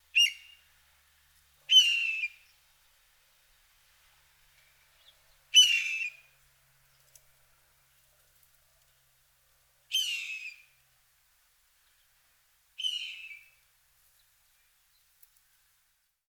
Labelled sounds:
Blue Jay (Cyanocitta cristata)
- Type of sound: call, imitation
- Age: adult
- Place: Toronto, Toronto Division, Ontario, Canada
- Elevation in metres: 120
- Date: 2021-11-23 10:00
- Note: Red-tailed Hawk imitation. Roof mounted CS-10EM mics